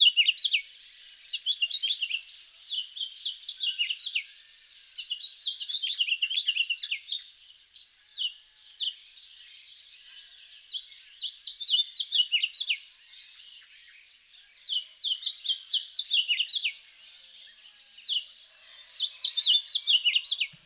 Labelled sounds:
House Finch (Haemorhous mexicanus)
- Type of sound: song
- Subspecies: roseipectus
- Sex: male
- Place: Oaxaca, San Augustin Etla, terreno de Golf, Mexico
- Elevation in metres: 1700
- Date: 2020-04-04 08:00
- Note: wildtronics mono amplified Tascam Dr05 audacity Normalized -10db Aufilter